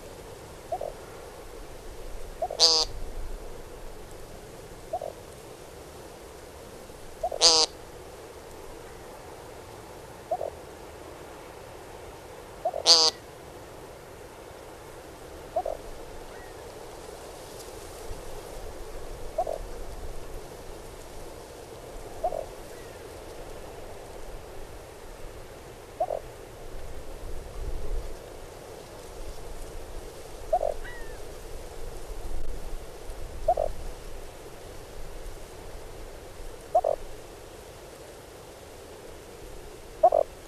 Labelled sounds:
American Woodcock (Scolopax minor)
- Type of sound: croaking at end of evening bout of displaying